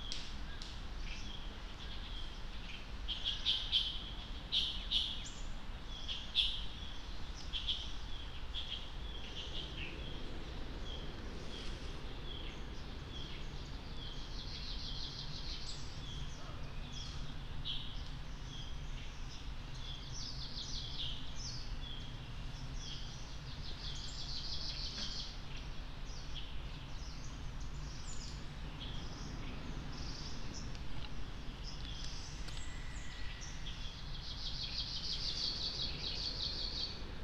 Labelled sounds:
Arctic Warbler (Phylloscopus borealis)
- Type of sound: song